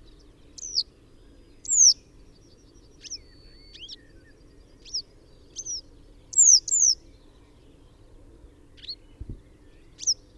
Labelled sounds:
Western Yellow Wagtail (Motacilla flava)